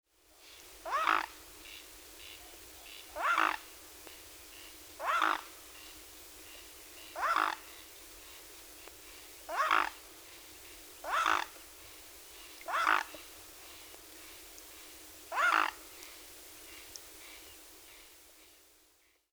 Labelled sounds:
Mute Swan (Cygnus olor)
- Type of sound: call
- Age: adult
- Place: Hornborgasjön, Västra Götalands län, Sweden
- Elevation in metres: 120
- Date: 1968-06-21 00:00